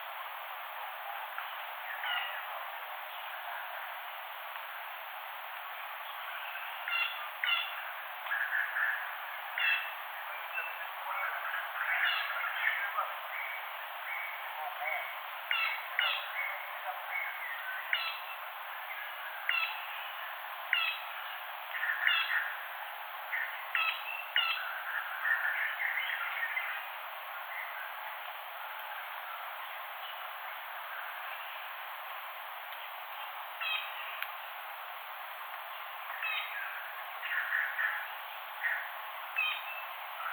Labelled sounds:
Green-backed Camaroptera (Camaroptera brachyura)
- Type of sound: call